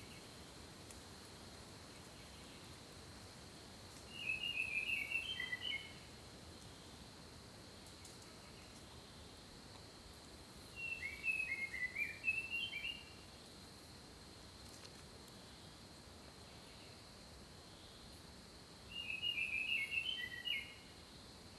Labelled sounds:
Pale Blue Flycatcher (Cyornis unicolor)
- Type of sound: song